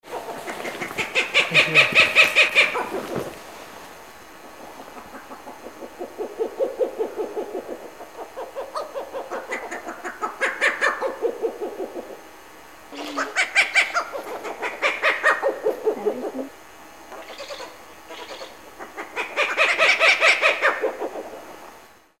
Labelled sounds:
Rufous-legged Owl (Strix rufipes)
- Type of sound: song
- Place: Tierra del Fuego, AR, Argentina
- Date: 2000-11-21